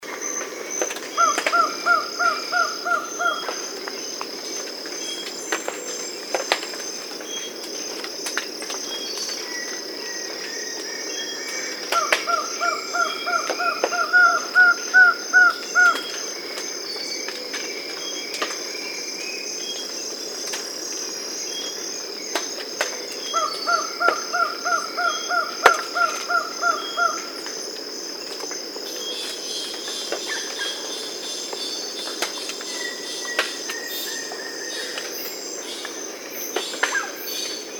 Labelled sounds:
White-shouldered Antshrike (Thamnophilus aethiops)
- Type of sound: song
- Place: São Gabriel da Cachoeira, Amazonas, Brazil
- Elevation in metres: 70
- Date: 1999-09-15 17:40
- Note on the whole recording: campinarana - pair